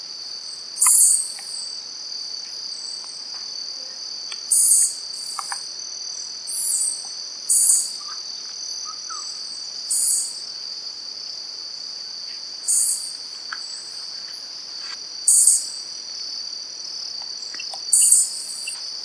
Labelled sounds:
Uniform Finch (Haplospiza unicolor)
- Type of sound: song
- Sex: male
- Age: adult
- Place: Joinville, Santa Catarina, Brazil
- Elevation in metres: 180
- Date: 2020-02-13 10:40